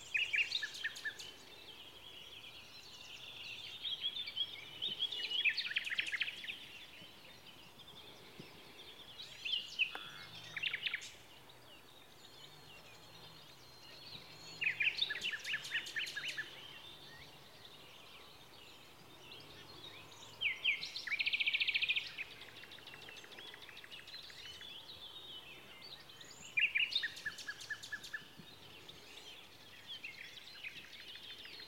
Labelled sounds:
Common Nightingale (Luscinia megarhynchos)
- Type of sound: song